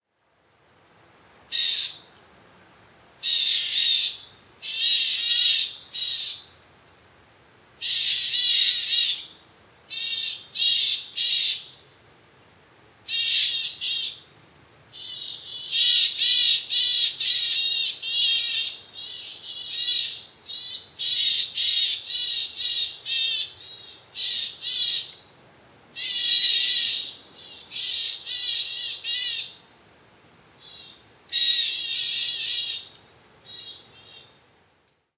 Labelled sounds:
Willow Tit (Poecile montanus)
- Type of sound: call
- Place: Kåddis, Umeå, Västerbottens län, Sweden
- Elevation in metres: 60
- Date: 2022-10-03 15:00